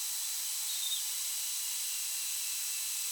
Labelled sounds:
Dunlin (Calidris alpina)
- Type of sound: nocturnal flight call
- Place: Hov, Uppsala, Uppsala län, Sweden
- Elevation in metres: 30
- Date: 2022-04-22 01:37